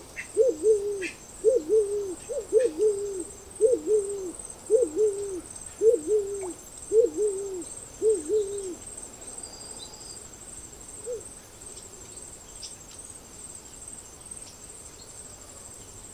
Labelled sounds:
Mourning Collared Dove (Streptopelia decipiens)